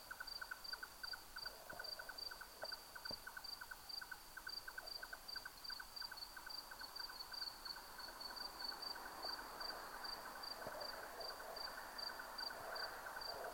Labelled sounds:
Red-necked Nightjar (Caprimulgus ruficollis)
- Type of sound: song
- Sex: male
- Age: adult
- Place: Ribera d'Ebre (near Miravet), Tarragona, Catalunya, Spain
- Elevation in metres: 20
- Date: 2022-05-16 22:30